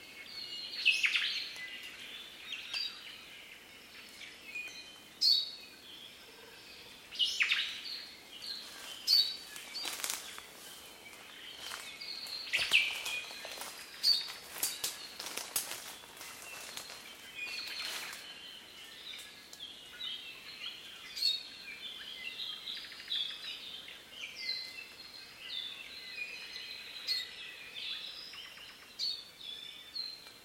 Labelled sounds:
Hawaii Creeper (Loxops mana)